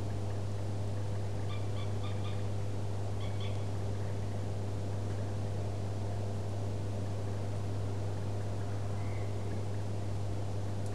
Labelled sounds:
Common Moorhen (Gallinula chloropus)